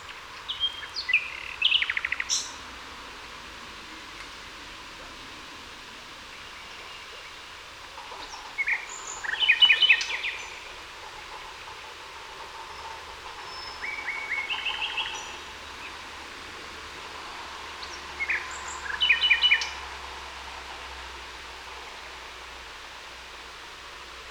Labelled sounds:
Common Nightingale (Luscinia megarhynchos)
- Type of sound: song